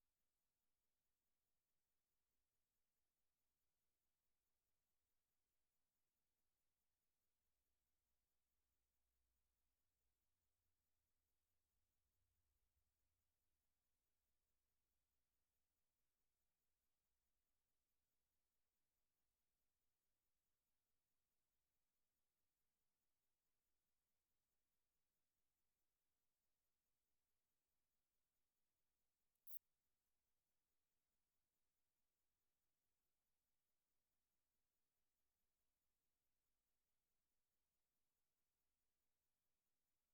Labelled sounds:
Badajoz Saddle Bush-cricket (Ephippigerida laserena)
- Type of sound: calling song